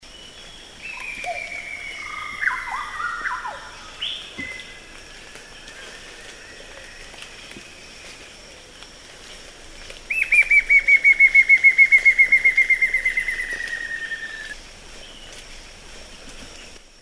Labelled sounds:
Brown-headed Paradise Kingfisher (Tanysiptera danae)
- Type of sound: song
- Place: Varirata National Park, Central Province, Papua New Guinea
- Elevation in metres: 850
- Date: 2007-06-19 12:20